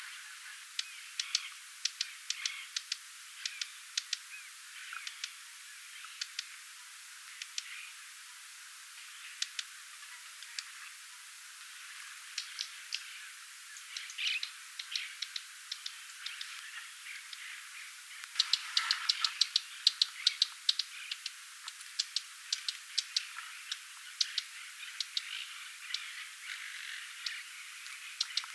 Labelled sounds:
Green Kingfisher (Chloroceryle americana)
- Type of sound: call
- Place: José de la Quintana, Santa María, Córdoba, Argentina
- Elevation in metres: 500
- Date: 2023-08-01 18:30